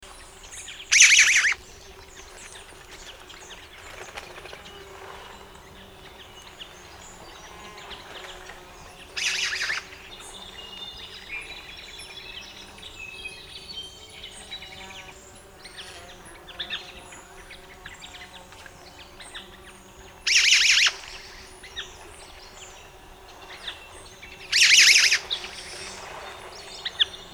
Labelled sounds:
Black-throated Jay (Cyanolyca pumilo)
- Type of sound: call
- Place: Tzontehuitz, Chiapas, Mexico
- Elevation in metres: 2700
- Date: 2015-04-02 07:00
- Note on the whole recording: calls from one a pair of birds moving through roadside scrub in an area of mixed cloudforest and scrubby slopes